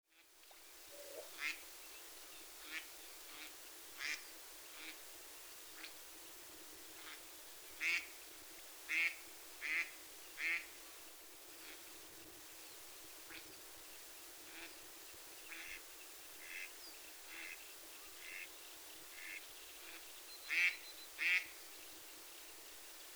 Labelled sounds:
Mallard (Anas platyrhynchos)
- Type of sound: call
- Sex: female, male
- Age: adult
- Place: Hornborgasjön, Västra Götaland, Sweden
- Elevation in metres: 120
- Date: 1971-06-03 00:00